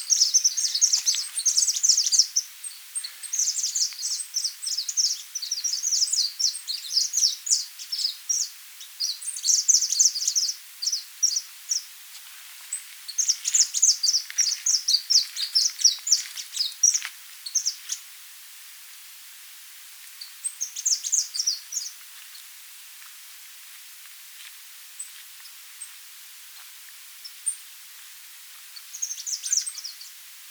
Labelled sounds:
Glossy Flowerpiercer (Diglossa lafresnayii)
- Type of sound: song
- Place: Reserva Yanacocha, Volcan Pichincha, Pichincha, Ecuador
- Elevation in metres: 3500
- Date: 2012-03-16 9:45
- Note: Two males chasing each other and singing